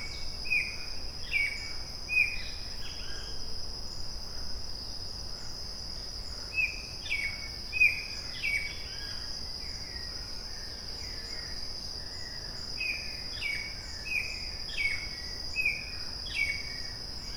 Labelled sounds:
Red-crowned Ant Tanager (Habia rubica)
- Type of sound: song